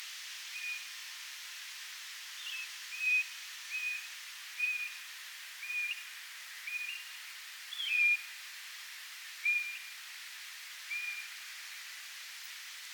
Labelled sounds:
European Golden Plover (Pluvialis apricaria)
- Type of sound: nocturnal flight call
- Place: Bremerhaven, Bremen, Germany
- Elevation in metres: 10
- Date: 2020-10-05 01:30